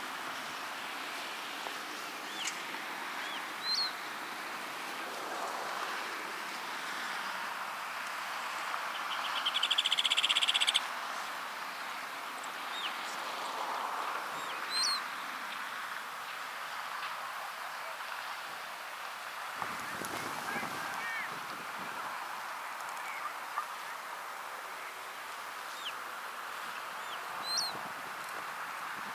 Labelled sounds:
Grey Monjita (Nengetus cinereus)
- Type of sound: call, song
- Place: Alambrado del aeroclub en calle Siburu, Chajari, Dpto. Federacion, Entre Rios, Argentina
- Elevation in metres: 67
- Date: 2011-08-17 18:09
- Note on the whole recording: Un individuo posado en poste del alambrado contesta los cantos de otro ubicado a 200 m del lugar. Grabación filtrada por debajo de 1700 Hz por ruidos de vehículos y viento